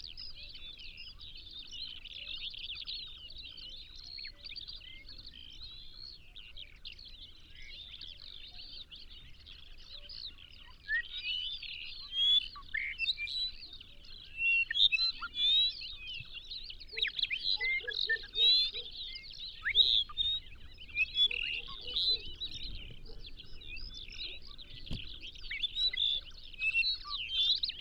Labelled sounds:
Dupont's Lark (Chersophilus duponti)
- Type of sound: song